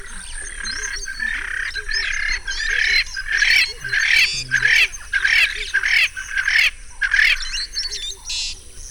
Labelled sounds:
Red-necked Spurfowl (Pternistis afer)
- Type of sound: call
- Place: Lake Mburo National Park, Kiruhura, Western Region, Uganda
- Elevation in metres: 1300
- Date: 2020-03-01 11:00